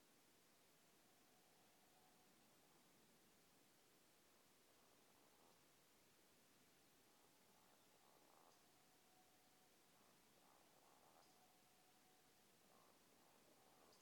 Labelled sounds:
Eurasian Woodcock (Scolopax rusticola)
- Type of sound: song
- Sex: male
- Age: adult
- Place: Arrondissement de Saint-Claude (near Bellefontaine), Jura, Bourgogne-Franche-Comté, France
- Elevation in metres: 1200
- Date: 2023-04-27 04:00